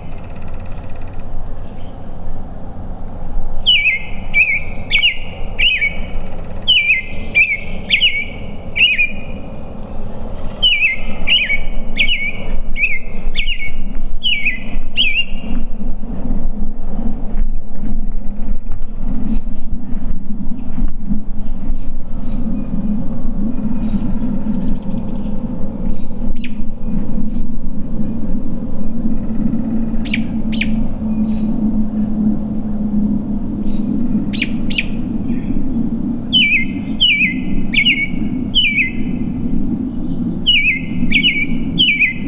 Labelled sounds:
American Robin (Turdus migratorius)
- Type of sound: song